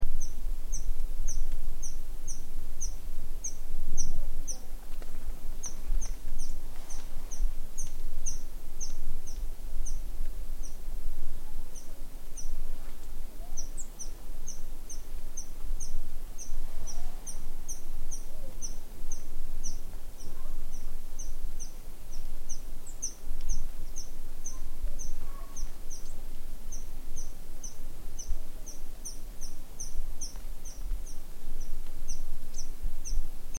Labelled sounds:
Black-chested Mountain Tanager (Cnemathraupis eximia)
- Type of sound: call
- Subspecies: chloronota
- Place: Yanacocha reserve, Pichincha, Ecuador
- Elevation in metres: 3400
- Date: 2009-07-05 10:40
- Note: contact notes in flock of 3